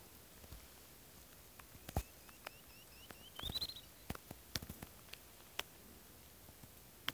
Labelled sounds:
Perija Thistletail (Asthenes perijana)
- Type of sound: song
- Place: Manaure, Cesar, Colombia
- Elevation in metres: 3200
- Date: 2016-10-25 15:14